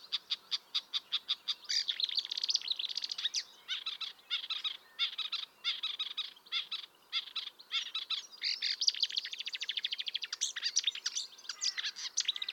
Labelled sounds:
Marsh Warbler (Acrocephalus palustris)
- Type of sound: song